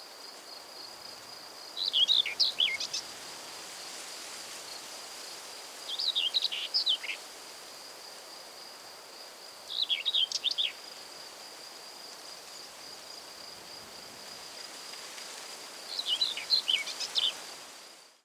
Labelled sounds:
Common Whitethroat (Curruca communis)
- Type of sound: song